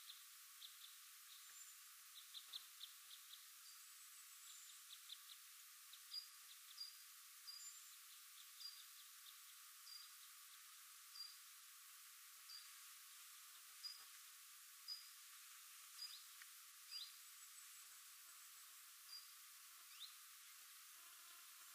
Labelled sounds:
Short-toed Treecreeper (Certhia brachydactyla)